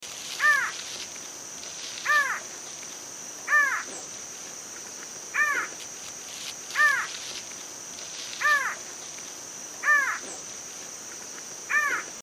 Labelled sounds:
Variable Antshrike (Thamnophilus caerulescens)
- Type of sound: call
- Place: Brazil Viçosa, Minas Gerais, Brazil
- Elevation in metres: 800
- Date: 2013-04-06 13:30